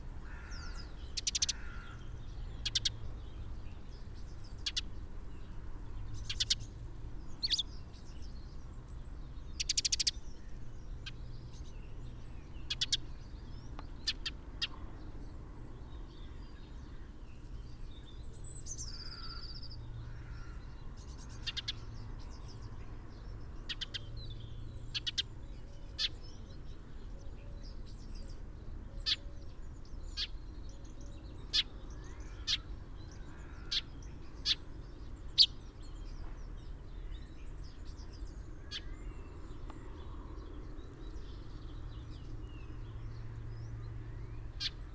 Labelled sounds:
Eurasian Tree Sparrow (Passer montanus)
- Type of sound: call
- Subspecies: montanus
- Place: Ryedale District, (near Helperthorpe) North Yorkshire, England, United Kingdom
- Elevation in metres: 80
- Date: 2020-01-15 08:02